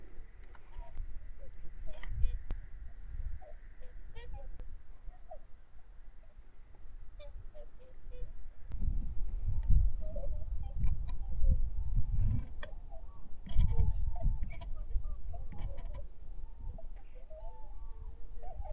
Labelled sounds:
Tundra Swan (Cygnus columbianus)
- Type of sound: call
- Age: adult
- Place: Celle (near Lachendorf), Niedersachsen, Germany
- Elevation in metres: 50
- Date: 2021-01-17 11:55